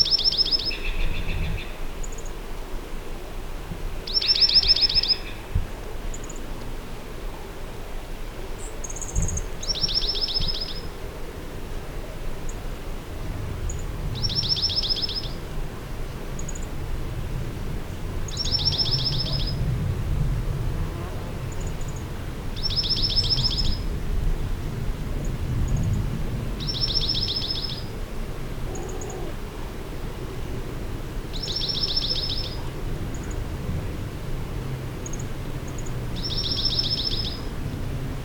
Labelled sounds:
Dark-eyed Junco (Junco hyemalis)